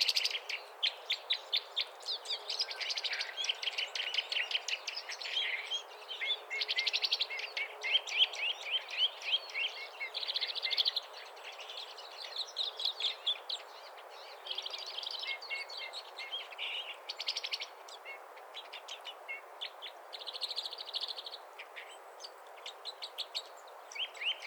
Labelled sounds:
Two-barred Crossbill (Loxia leucoptera)